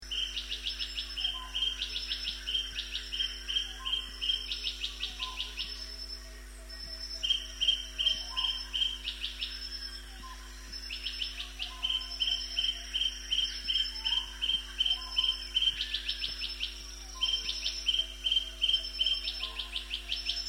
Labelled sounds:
Sharpe's Apalis (Apalis sharpii)
- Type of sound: song
- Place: Kambui Hills Forest Reserve, Sierra Leone
- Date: 2006-12-11